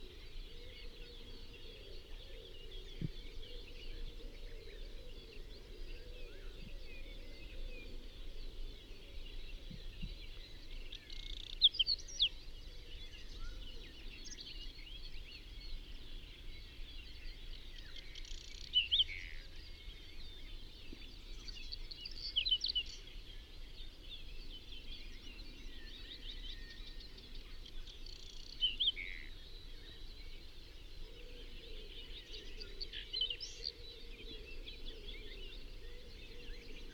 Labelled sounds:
Whinchat (Saxicola rubetra)
- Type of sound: song